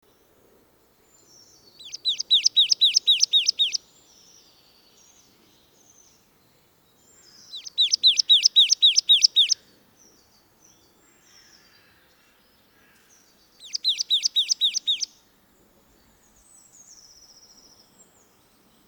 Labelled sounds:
Marsh Tit (Poecile palustris)
- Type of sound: song
- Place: Forêt Domaniale d'Ermenonville (near Fontaine-Chaalis), Oise, Picardy, France
- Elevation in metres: 80
- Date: 1993-04-11 12:00